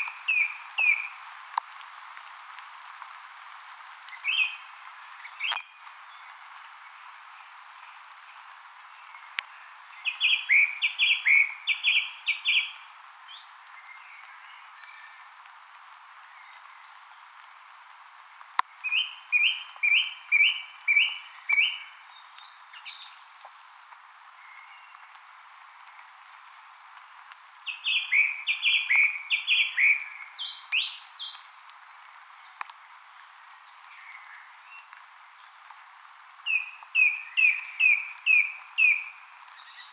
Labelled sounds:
Song Thrush (Turdus philomelos)
- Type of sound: song